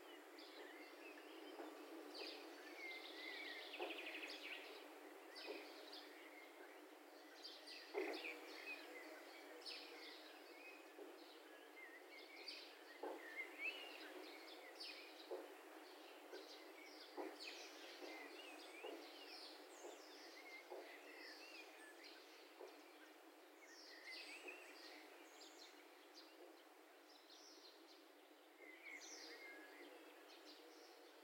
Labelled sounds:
House Sparrow (Passer domesticus)